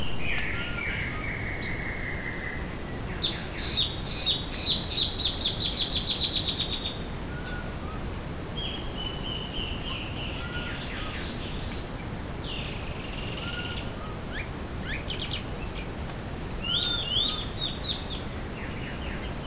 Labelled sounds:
Striated Antbird (Drymophila devillei)
- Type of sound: song
- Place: Peru